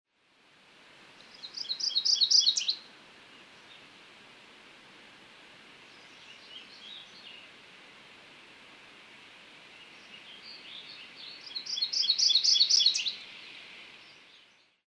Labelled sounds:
MacGillivray's Warbler (Geothlypis tolmiei)
- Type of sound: song
- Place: Stampede Pass, WA, United States
- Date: 2012-07-11 10:30